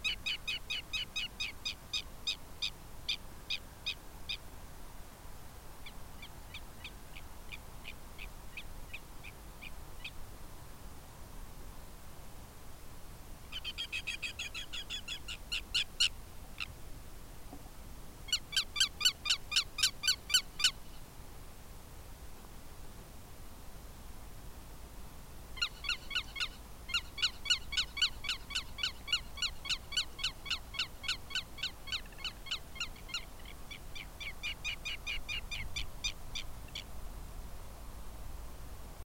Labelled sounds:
Andean Lapwing (Vanellus resplendens)
- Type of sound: alarm call